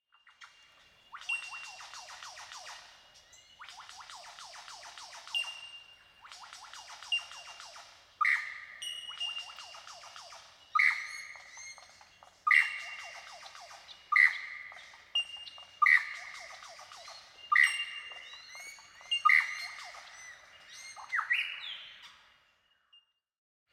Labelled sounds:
Superb Lyrebird (Menura novaehollandiae)
- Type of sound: song
- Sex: male
- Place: Watagan National Park (near Laguna), New South Wales, Australia
- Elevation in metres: 380
- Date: 2013-07-10 09:00
- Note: Mechanical pulsing